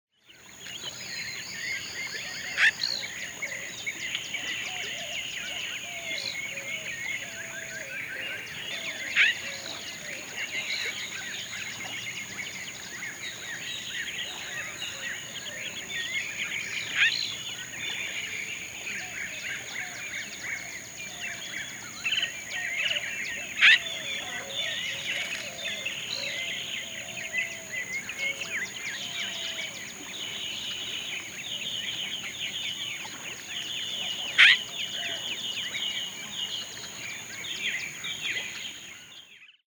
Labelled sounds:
Altamira Oriole (Icterus gularis)
- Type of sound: call
- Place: Salineno, Starr Co., TX, United States
- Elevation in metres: 60
- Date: 2011-06-23 08:24
- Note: It called shortly after bathing in the river